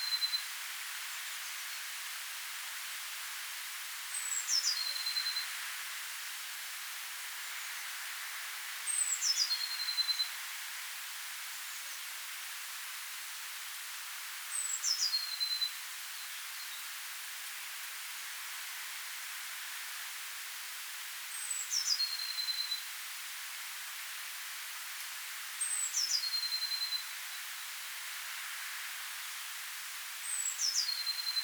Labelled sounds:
Eurasian Blue Tit (Cyanistes caeruleus)
- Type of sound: song